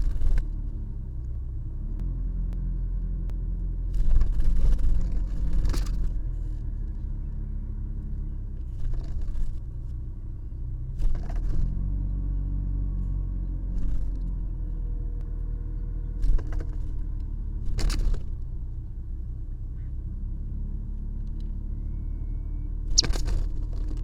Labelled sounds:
Mangrove Warbler (Setophaga petechia)
- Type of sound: call